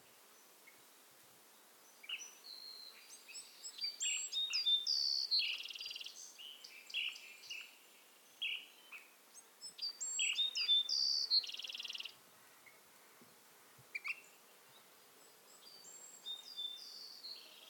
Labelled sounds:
Ash-throated Flycatcher (Myiarchus cinerascens)
- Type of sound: call